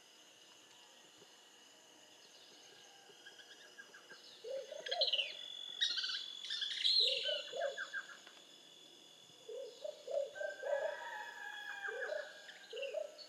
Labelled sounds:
Elf Owl (Micrathene whitneyi)
- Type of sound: call